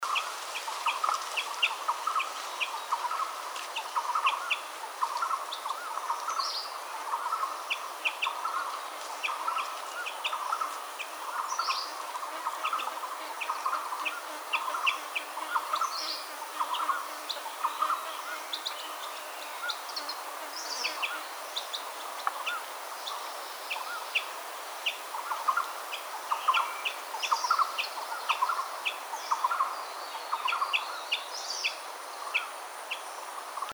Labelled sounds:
Red Crossbill (Loxia curvirostra)
- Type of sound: call
- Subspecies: meridionalis
- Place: east of Ho Tuyen Lam Lake, Dalat Plateau, Lam Ha District, Lâm Đồng, Vietnam
- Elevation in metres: 1500
- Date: 2014-03-09 09:46